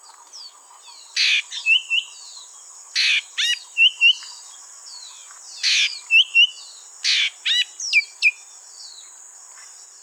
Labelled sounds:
Black Drongo (Dicrurus macrocercus)
- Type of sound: song